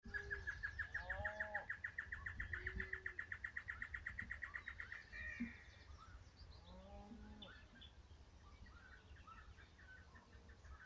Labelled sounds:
Great Antshrike (Taraba major)
- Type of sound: song
- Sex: male
- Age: adult
- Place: Villaguay Department, Entre Rios, Argentina
- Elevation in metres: 40
- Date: 2018-06-28 12:00